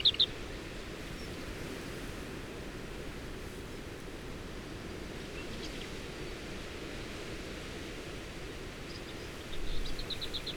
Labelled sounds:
Lesser Whitethroat (Curruca curruca)
- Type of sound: song